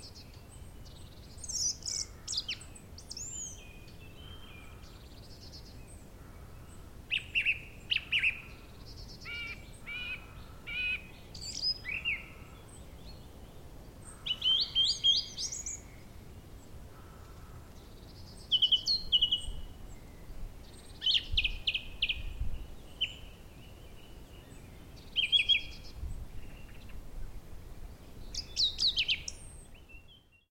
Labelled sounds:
Song Thrush (Turdus philomelos)
- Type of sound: song